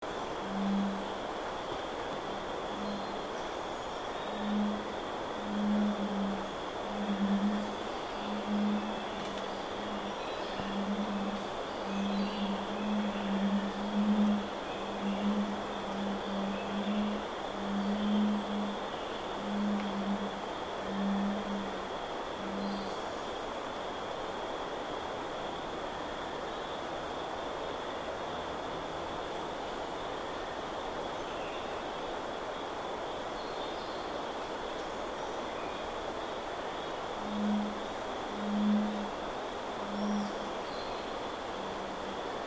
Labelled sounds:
Red-ruffed Fruitcrow (Pyroderus scutatus)
- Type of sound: male(s) at lek
- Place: La Suiza (SFF Otun/Quimbaya), corregimiento La Florida, Pereira, Risaralda, Colombia
- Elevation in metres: 1950
- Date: 2010-01-29 08:00